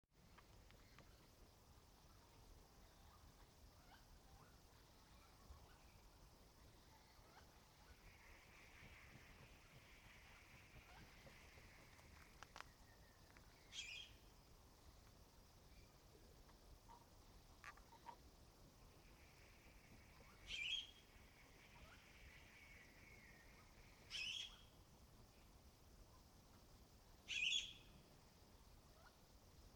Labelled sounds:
Large Cuckooshrike (Coracina macei)
- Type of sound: call
- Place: Thakurdwara, Bardiya, Nepal
- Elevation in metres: 180
- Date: 2017-01-11 14:40